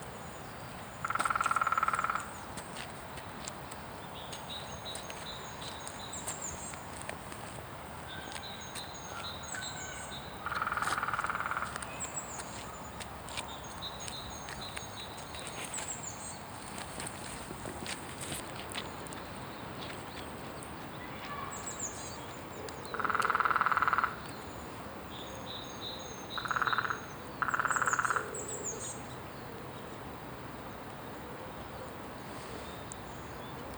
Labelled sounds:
Lesser Spotted Woodpecker (Dryobates minor)
- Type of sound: drumming